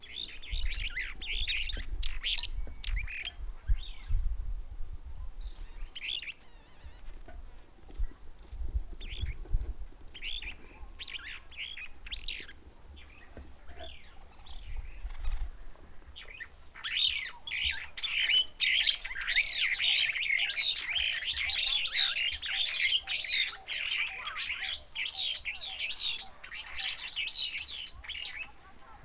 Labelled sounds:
Yellow-billed Shrike (Corvinella corvina)
- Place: Larabanga, West Gonja, Northern Region, Ghana
- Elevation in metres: 170
- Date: 2001-01-27 16:00
- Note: No modification. Near the village but no exact location was recorded. A flock were calling together